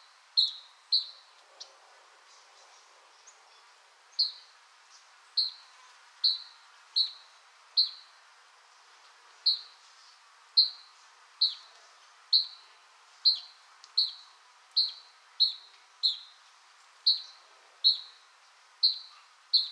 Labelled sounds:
Canyon Wren (Catherpes mexicanus)
- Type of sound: call